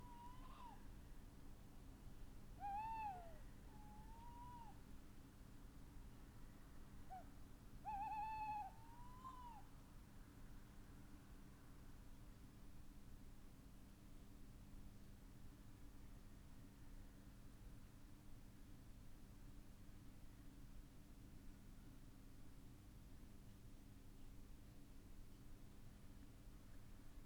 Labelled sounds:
Tawny Owl (Strix aluco)
- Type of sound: call
- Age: adult
- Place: Ryedale District, (near Helperthorpe), North Yorkshire, England, United Kingdom
- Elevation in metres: 90
- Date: 2020-12-13 06:09